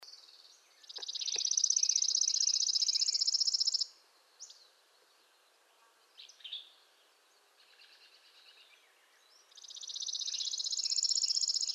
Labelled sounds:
Chipping Sparrow (Spizella passerina)
- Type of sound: song
- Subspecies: arizonae
- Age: adult
- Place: Diamondfield Jack Campground, South Hills, Sawtooth National Forest, Cassia County, Idaho, United States
- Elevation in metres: 2100
- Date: 2018-06-13 08:18
- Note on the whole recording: probably one of the the birds recorded earlier; from high in a pine